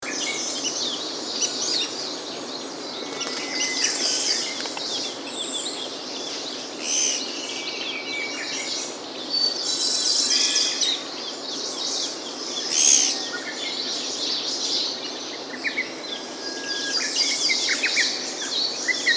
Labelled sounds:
Japanese Pygmy Woodpecker (Yungipicus kizuki)
- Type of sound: call, song
- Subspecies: matsudairai
- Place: Miyake-jima, lakeside (2), Japan
- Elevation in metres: 60
- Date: 2013-06-19 08:03